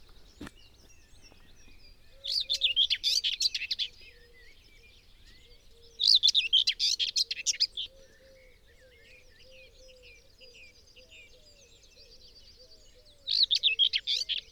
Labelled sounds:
Common Whitethroat (Curruca communis)
- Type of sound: song
- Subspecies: communis
- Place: Ryedale District (near Helperthorpe), North Yorkshire, England, United Kingdom
- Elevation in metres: 80
- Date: 2021-06-19 05:34